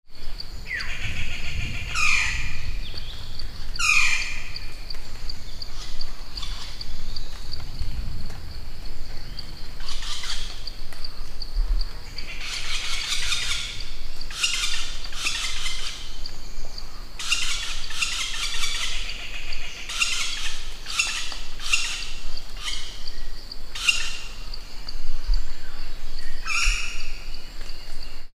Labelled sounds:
Greater Yellownape (Chrysophlegma flavinucha)
- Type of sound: call
- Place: Paya Wa west transect, Alaungdaw Kathapa National Park, Myanmar
- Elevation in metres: 410
- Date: 2006-09-11 15:07